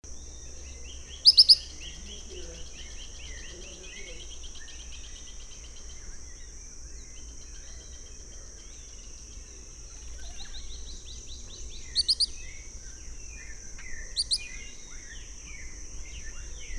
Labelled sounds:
Tropical Kingbird (Tyrannus melancholicus)
- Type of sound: call
- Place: El Cortijo del Lago, Santa Cruz de Yojoa, Departamento de Cortés, Honduras
- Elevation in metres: 650
- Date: 2019-07-06 07:40